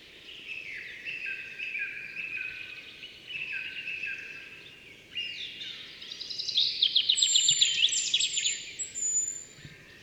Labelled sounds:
Hazel Grouse (Tetrastes bonasia)
- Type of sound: song